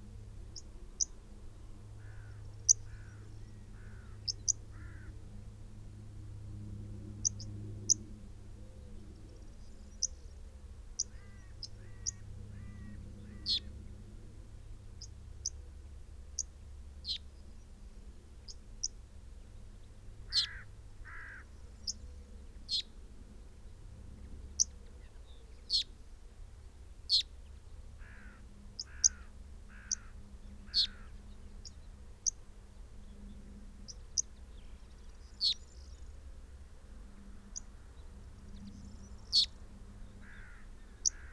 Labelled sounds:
Corn Bunting (Emberiza calandra)
- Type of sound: call